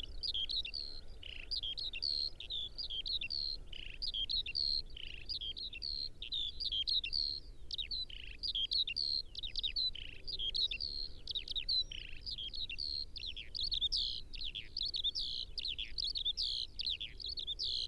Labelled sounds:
Eurasian Skylark (Alauda arvensis)
- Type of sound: song